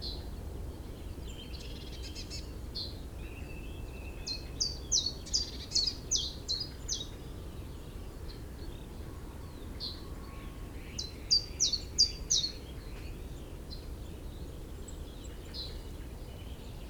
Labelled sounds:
Common Chiffchaff (Phylloscopus collybita)
- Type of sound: song